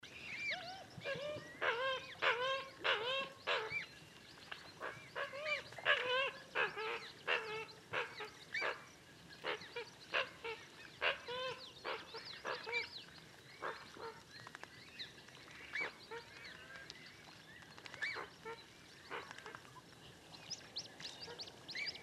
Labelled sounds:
American Coot (Fulica americana)
- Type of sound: call
- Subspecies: americana
- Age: adult, uncertain
- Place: Ruby Lake National Wildlife Refuge, Elko County, Nevada, United States
- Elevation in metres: 1800
- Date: 2018-06-10 12:03
- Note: adult, nasal calls; not sure if soft call is young bird